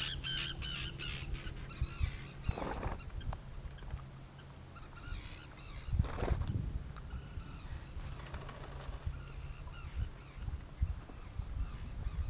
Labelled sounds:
Common Tern (Sterna hirundo)